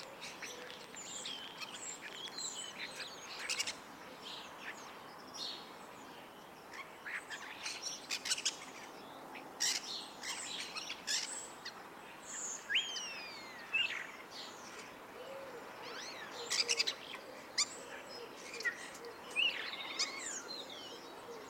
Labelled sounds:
Common Starling (Sturnus vulgaris)
- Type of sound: call